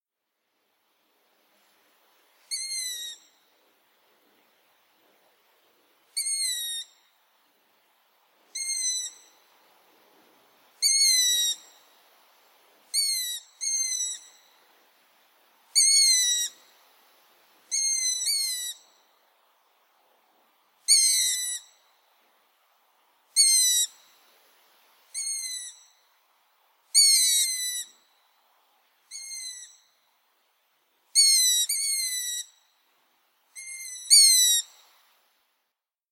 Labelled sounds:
Long-eared Owl (Asio otus)
- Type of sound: begging call
- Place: Rozendaal, Rozendaal, Gelderland, Netherlands
- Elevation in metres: 0
- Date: 2016-06-03 22:51
- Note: 2 juvenile Long-eared owls in 2 different trees making begging calls. They sat near a path we had to pass. Was able to make a wonderful recording